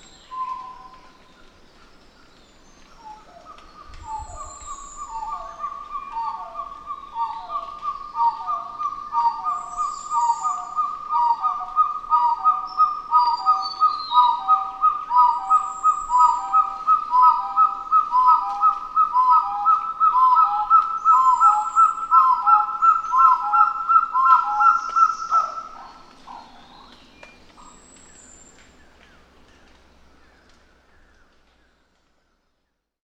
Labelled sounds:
Red-breasted Partridge (Arborophila hyperythra)
- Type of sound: song